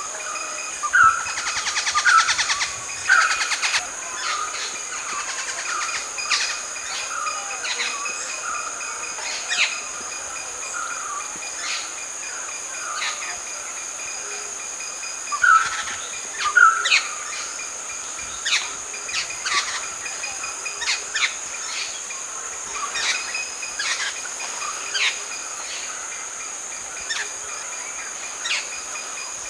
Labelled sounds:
Orange-billed Babbler (Argya rufescens)
- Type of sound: call